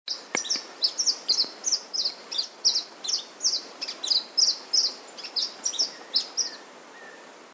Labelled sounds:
Glossy Flowerpiercer (Diglossa lafresnayii)
- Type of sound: song
- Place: Distrito Metropolitano de Quito, Pichincha, Ecuador
- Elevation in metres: 3500
- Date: 2012-12-30 08:00